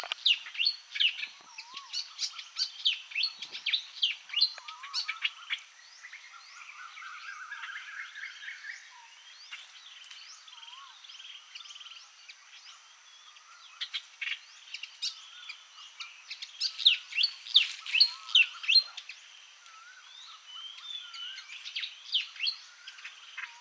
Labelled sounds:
Malaysian Pied Fantail (Rhipidura javanica)
- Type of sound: call, song
- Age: adult
- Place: Kaeng Krachan. Nana Resort and adjacent farmland, Thailand
- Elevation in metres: 60
- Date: 2023-02-14 09:17